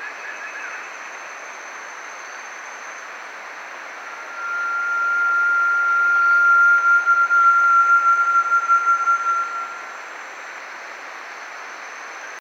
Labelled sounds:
Brazilian Tinamou (Crypturellus strigulosus)
- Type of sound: song